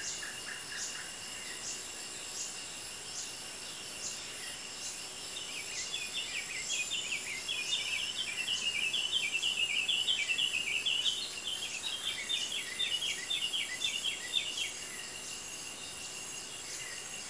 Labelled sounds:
Grey Longbill (Macrosphenus concolor)
- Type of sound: song